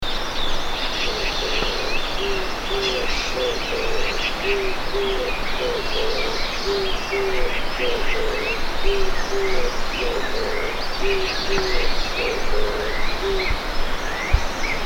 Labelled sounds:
Oriental Turtle Dove (Streptopelia orientalis)
- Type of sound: song
- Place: China Foping Nature Reserve, Qinling Mountains, Shaanxi, China
- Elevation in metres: 1500
- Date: 2012-05-21 08:00